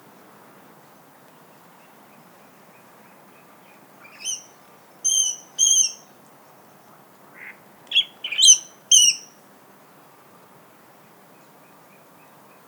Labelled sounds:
Water Rail (Rallus aquaticus)
- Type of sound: call
- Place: Alt Empordà (near Castelló d'Empúries), Girona, Catalunya, Spain
- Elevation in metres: 0
- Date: 2019-08-15 08:40